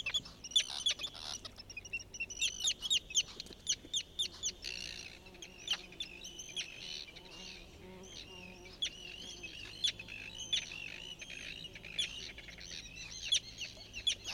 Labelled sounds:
Arctic Tern (Sterna paradisaea)